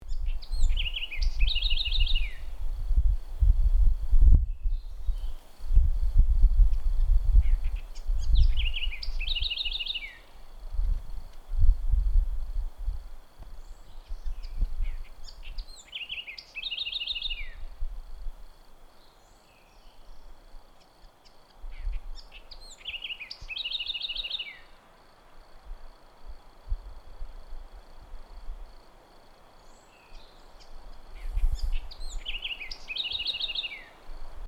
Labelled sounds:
House Wren (Troglodytes aedon)
- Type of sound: song
- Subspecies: intermedius
- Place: Fince de Santa Theresa del Mogoton, Nueva Segovia, Nicaragua
- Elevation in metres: 1500
- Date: 2016-06-04 07:00
- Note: Bird singing from the understory of disturbed Pine-Oak forest